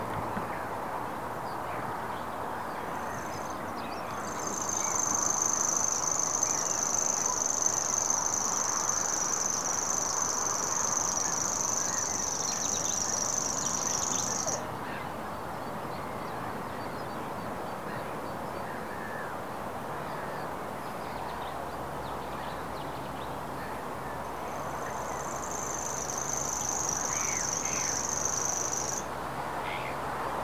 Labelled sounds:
Common Grasshopper Warbler (Locustella naevia)
- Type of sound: song
- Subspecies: naevia
- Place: Upton Warren NR, Worcestershire, United Kingdom
- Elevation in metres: 50
- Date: 2022-04-20 14:00
- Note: No modifications made to the recording. The Grasshopper Warbler sang briefly from about head height in a reed bed hawthorn bush during active migration